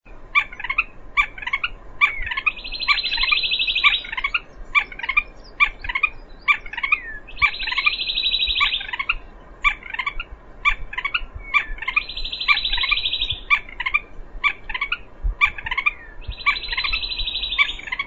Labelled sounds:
Junin Tapaculo (Scytalopus gettyae)
- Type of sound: song
- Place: Apaya, Satipo Road, Junin, Peru
- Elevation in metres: 3400
- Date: 2010-02-19
- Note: Initially uploaded as "Satipo road form " of S.macropus